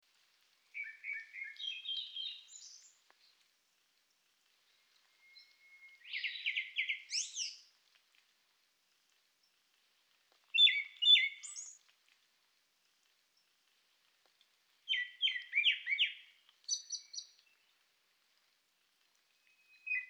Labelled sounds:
Japanese Thrush (Turdus cardis)
- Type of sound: song
- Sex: male
- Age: adult
- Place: Haiwan Forest Park, Fengxian, Shanghai, China
- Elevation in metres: 0
- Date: 2023-06-17 09:32